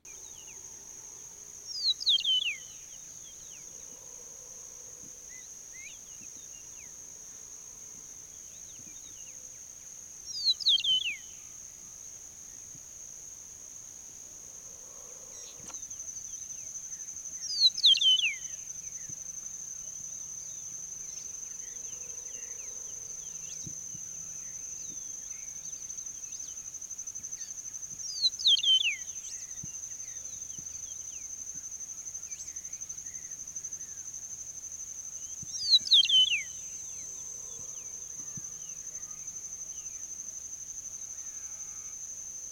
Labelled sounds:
Eastern Meadowlark (Sturnella magna)
- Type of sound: song
- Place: Meta, Guamal, Hacienda Mozambique, Colombia
- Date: 1994-09-20